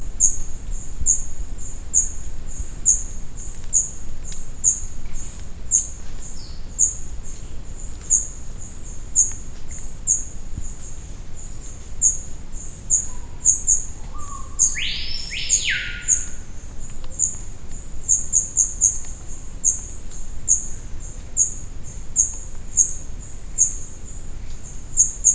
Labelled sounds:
Long-tailed Hermit (Phaethornis superciliosus)
- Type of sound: song
- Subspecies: muelleri
- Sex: male
- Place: Cristalino Jungle Lodge, MT, Brazil
- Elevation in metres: 260
- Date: 2012-06-18 08:55
- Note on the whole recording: On lek, photo at Wikiaves